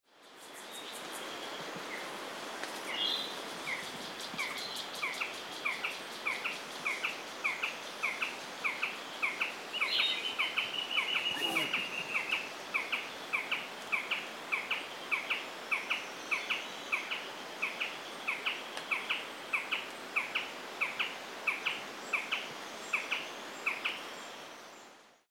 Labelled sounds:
Long-tailed Tapaculo (Scytalopus micropterus)
- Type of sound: call, song
- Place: Río Blanco (Parte Alta), Cordillera del Cóndor, Ecuador
- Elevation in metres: 2100
- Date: 2017-09-07 08:00